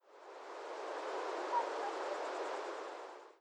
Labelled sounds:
Common Cuckoo (Cuculus canorus)
- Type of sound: song
- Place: Bukowina Tatrzańska Wierch Spiski (near Bukowina Tatrzańska), Powiat tatrzański, małopolskie, Poland
- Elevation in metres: 850
- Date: 2019-08-10 01:32
- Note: Recorded at night, mountain rural area, high pass filter 350 Hz 48 dB, low pass filter 6000 Hz 24 dB, ZOOM H1n